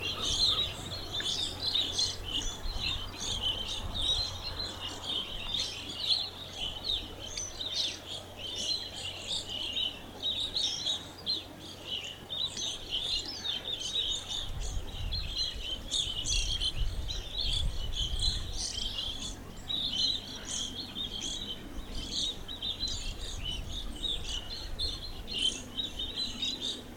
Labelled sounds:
Evening Grosbeak (Hesperiphona vespertina)
- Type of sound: call, drumming
- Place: Steamboat Springs, Routt County, Colorado, United States
- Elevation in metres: 2000
- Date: 2021-04-05 07:30
- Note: Sounds from a flock at a feeder on Angler's Dr